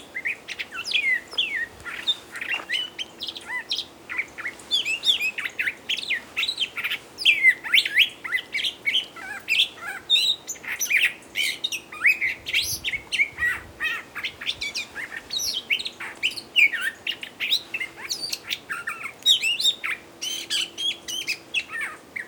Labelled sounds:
Long-billed Thrasher (Toxostoma longirostre)
- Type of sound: song